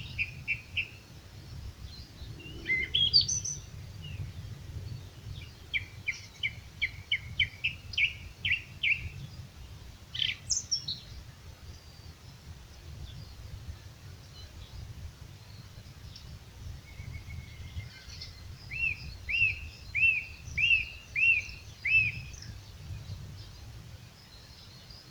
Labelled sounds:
Song Thrush (Turdus philomelos)
- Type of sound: song